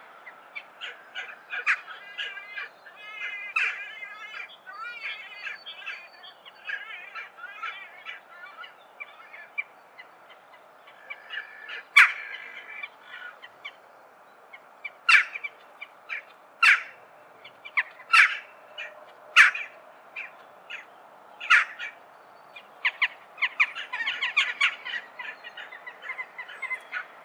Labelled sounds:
Western Jackdaw (Coloeus monedula)
- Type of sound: call
- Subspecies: spermologus
- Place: Ertvelde, Oost-Vlaanderen, Vlaams Gewest, Belgium
- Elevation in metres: 10
- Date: 2023-04-18 07:00